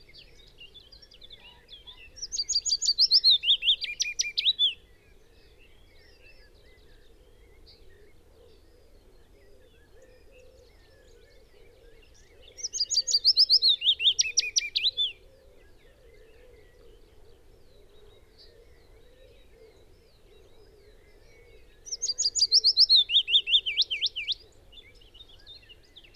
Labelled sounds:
Willow Warbler (Phylloscopus trochilus)
- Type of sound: song